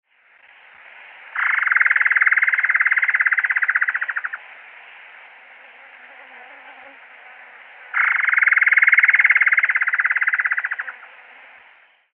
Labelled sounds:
Great Antshrike (Taraba major)
- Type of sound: song
- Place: Acambuco, Tartagal, Salta, Argentina
- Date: 2005-10-09